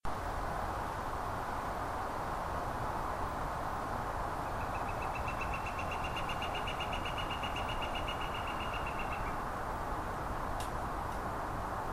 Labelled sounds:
Northern Flicker (Colaptes auratus)
- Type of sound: song
- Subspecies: auratus
- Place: Yard, Croton, New York, United States
- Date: 2012-05-10 10:35